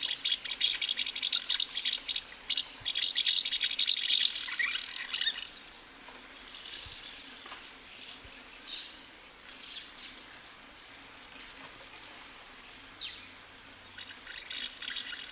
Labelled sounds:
Common House Martin (Delichon urbicum)